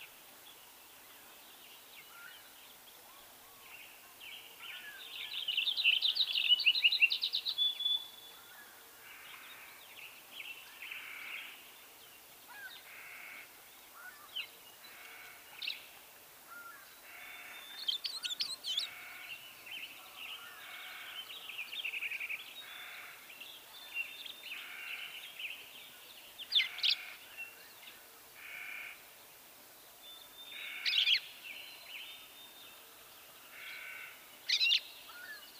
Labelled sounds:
Cassin's Finch (Haemorhous cassinii)